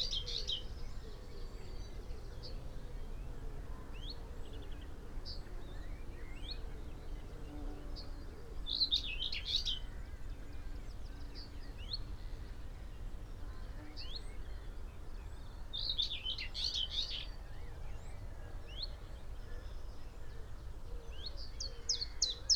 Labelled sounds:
Common Chiffchaff (Phylloscopus collybita)